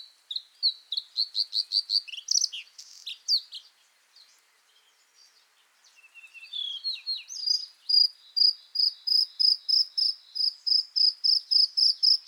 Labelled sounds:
Bluethroat (Luscinia svecica)
- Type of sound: song